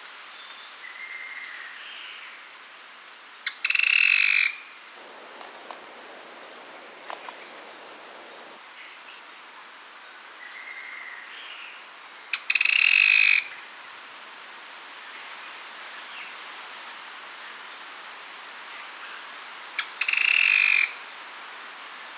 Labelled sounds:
Snethlage's Tody-Tyrant (Hemitriccus minor)